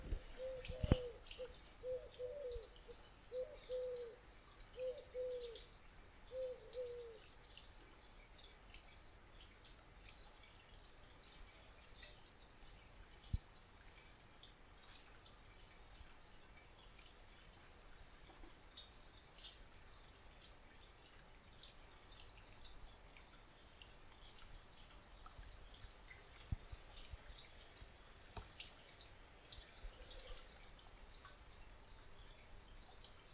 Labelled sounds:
Eurasian Collared Dove (Streptopelia decaocto)
- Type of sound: song
- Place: Bobingen / Schwettinger -in Bayern, Germany
- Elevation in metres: 516
- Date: 2022-08-16